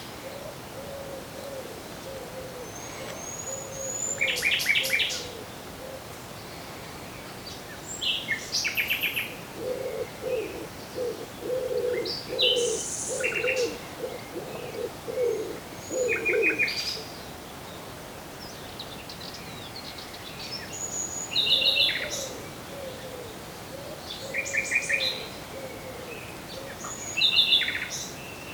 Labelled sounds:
Common Nightingale (Luscinia megarhynchos)
- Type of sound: song
- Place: Vila Nova de Cacela (near Tavira), Vila Real de Santo António, Faro, Portugal
- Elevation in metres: 0
- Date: 2019-05-04 19:58
- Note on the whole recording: Equipment: Zoom H1n. Editing: Audacity (High-pass filter, sound normalized to -3db)